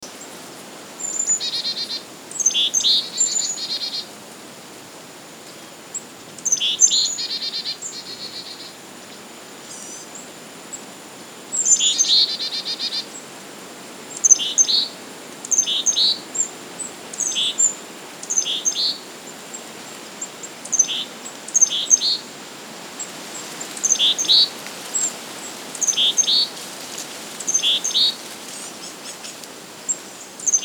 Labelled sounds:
Carolina Chickadee (Poecile carolinensis)
- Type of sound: call
- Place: Brazoria, Brazoria County, Texas, United States
- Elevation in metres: 0
- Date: 2016-10-21 09:00
- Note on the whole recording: recorded on sennheiser me66 using and iPhone 5c, volume maximized and high pass filter at 350 Hz applied